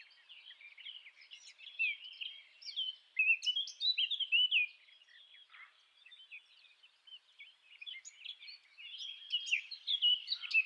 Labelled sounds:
Eurasian Blackcap (Sylvia atricapilla)
- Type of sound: song